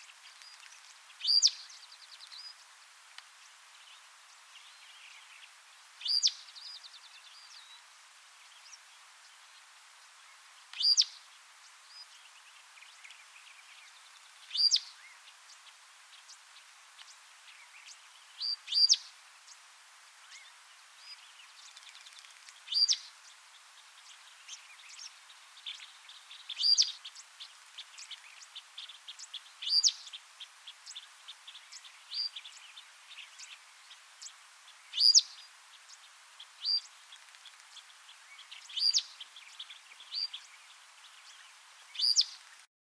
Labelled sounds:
Cape Wagtail (Motacilla capensis)
- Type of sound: call